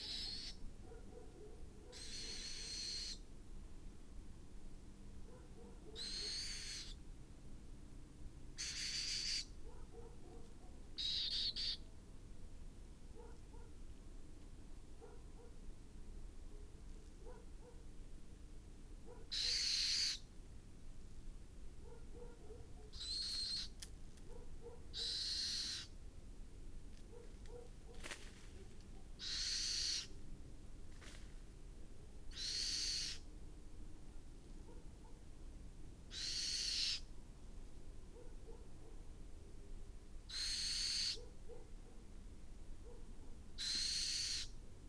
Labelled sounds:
Little Owl (Athene noctua)
- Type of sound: call